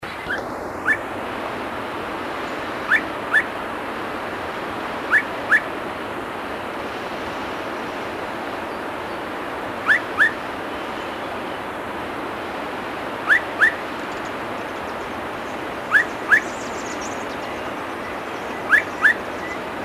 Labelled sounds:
Blackish Tapaculo (Scytalopus latrans)
- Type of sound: call
- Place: Zamora-Chinchipe: camp on Ventanilla-Christopher Parson trail, Reserva Tapichalaca, Ecuador
- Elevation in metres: 2650
- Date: 2005-09-02 09:30